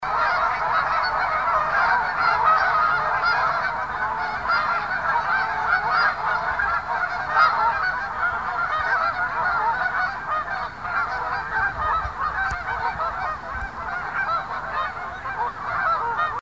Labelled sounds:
Canada Goose (Branta canadensis)
- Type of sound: call
- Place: Doncaster District (near Hatfield), South Yorkshire, England, United Kingdom
- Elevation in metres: 0
- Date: 2016-09-22 18:30
- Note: Sound of hundrends of birds on the pond. Mixed with anser anser